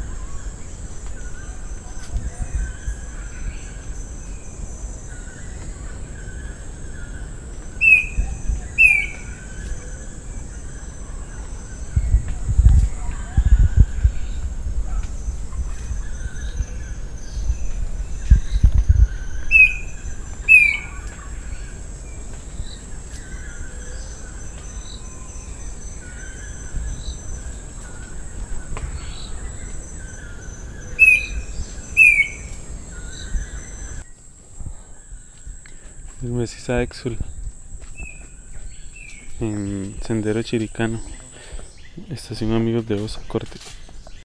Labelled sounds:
Chestnut-backed Antbird (Poliocrania exsul)
- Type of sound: song